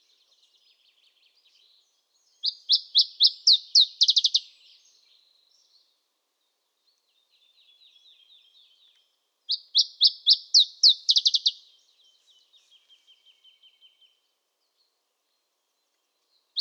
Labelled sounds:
Iberian Chiffchaff (Phylloscopus ibericus)
- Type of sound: song